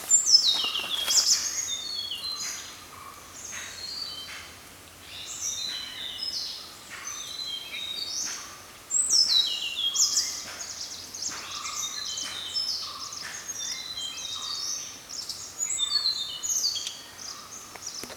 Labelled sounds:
Tickell's Blue Flycatcher (Cyornis tickelliae)
- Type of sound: song
- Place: Olakara, Thrissur, Kerala, India
- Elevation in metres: 150
- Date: 2014-11-30 09:30